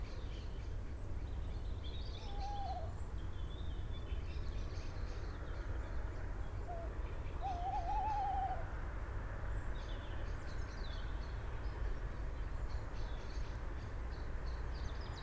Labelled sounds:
Tawny Owl (Strix aluco)
- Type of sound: call
- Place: Ryedale District (near Helperthorpe), North Yorkshire, England, United Kingdom
- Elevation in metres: 80
- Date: 2016-01-19 07:33
- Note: Tawny owl territorial call ... not filtered ... parabolic ... traffic noise